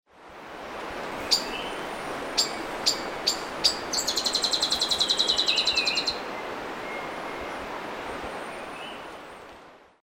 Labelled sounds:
Streaked Tuftedcheek (Pseudocolaptes boissonneautii)
- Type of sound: call, song
- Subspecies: oberholseri
- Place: Napo: 'Cabañas San Isidro', 1-2 km SW Cosanga, Ecuador
- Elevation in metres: 2100